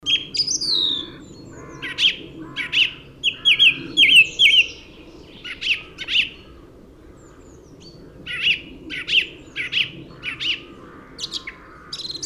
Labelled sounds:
Song Thrush (Turdus philomelos)
- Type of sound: song
- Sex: male
- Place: Ryedale District (near West Lutton), North Yorkshire, England, United Kingdom
- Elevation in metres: 100
- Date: 2008-03-08 07:40
- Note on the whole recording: Song thrush in song ... not filtered ... parabolic reflector